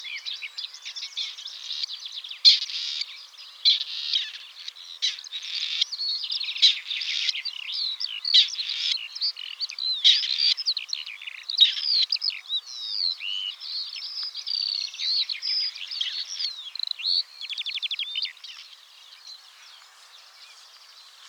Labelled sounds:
Grey Partridge (Perdix perdix)
- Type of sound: song
- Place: Davron, Yvelines, Île-de-France, France
- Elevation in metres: 110
- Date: 2020-04-16 07:00